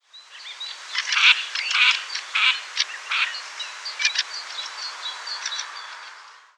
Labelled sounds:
Eurasian Teal (Anas crecca)
- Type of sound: flight call
- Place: Järpen, Åre Municipality, Jämtlands län, Sweden
- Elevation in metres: 320
- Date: 2015-05-17 13:00